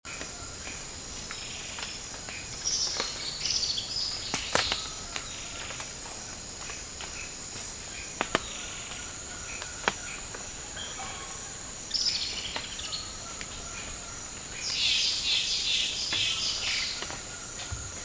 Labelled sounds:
Sulphury Flycatcher (Tyrannopsis sulphurea)
- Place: PNN Chiribiquete, cunaré- Amú, Colombia
- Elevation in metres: 350
- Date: 2001-01-02